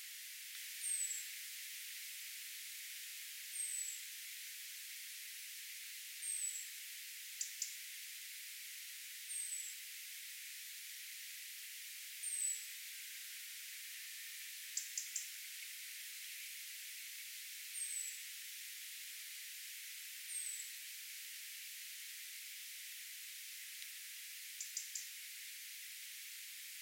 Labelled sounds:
European Robin (Erithacus rubecula)